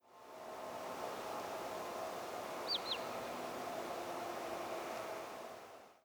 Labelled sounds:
Wood Sandpiper (Tringa glareola)
- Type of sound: nocturnal flight call
- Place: Tarnos, Landes, Nouvelle-Aquitaine, France
- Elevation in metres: 40
- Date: 2021-08-25 05:29